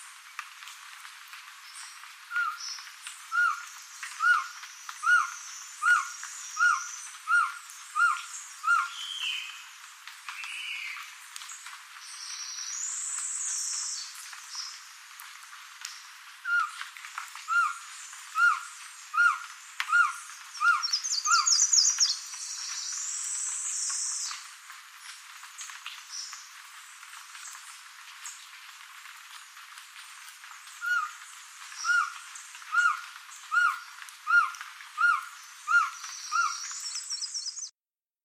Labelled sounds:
Masked Trogon (Trogon personatus)
- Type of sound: song